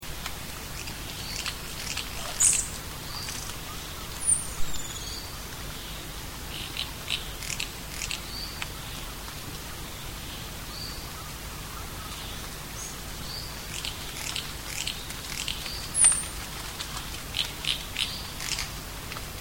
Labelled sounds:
Black-tailed Tityra (Tityra cayana)
- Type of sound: call
- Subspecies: braziliensis
- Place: Parque Estadual Intervales, SP, Brazil
- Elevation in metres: 830
- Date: 2005-12-11 8:15